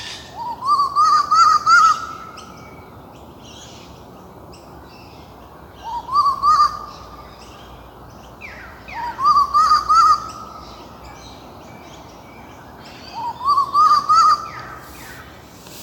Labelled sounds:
Pacific Koel (Eudynamys orientalis)
- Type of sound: call